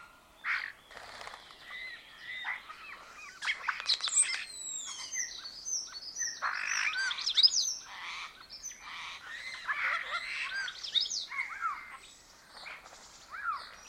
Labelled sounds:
Common Starling (Sturnus vulgaris)
- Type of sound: song